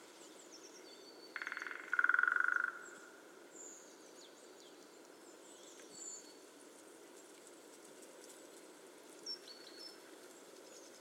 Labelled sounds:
Great Spotted Woodpecker (Dendrocopos major)
- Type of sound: drumming
- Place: Raizeux, Yvelines, Île-de-France, France
- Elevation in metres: 130
- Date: 2021-02-14 08:00